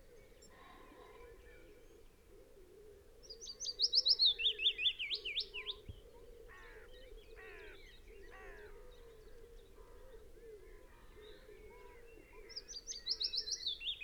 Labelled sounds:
Willow Warbler (Phylloscopus trochilus)
- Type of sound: song